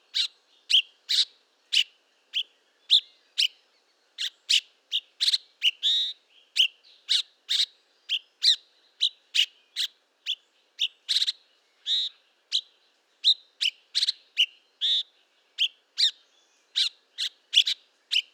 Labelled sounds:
Chestnut Bulbul (Hemixos castanonotus)
- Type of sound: song